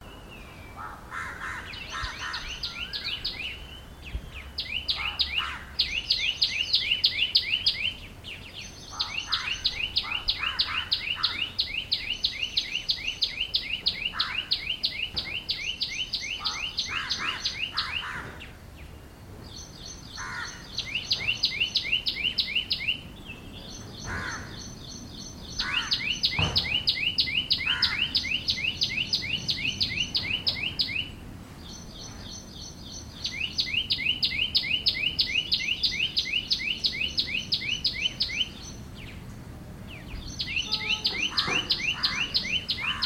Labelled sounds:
Common Tailorbird (Orthotomus sutorius)
- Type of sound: call
- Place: Odxel, Goa, India
- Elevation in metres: 20
- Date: 2019-10-02 10:30